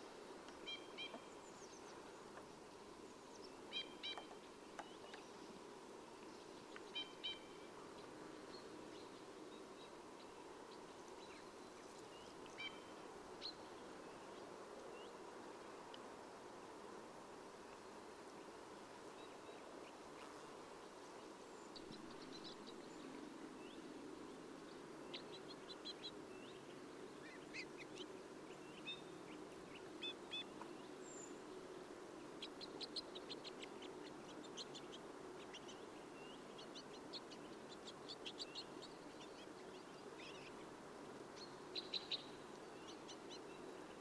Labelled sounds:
Two-barred Crossbill (Loxia leucoptera)
- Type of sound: call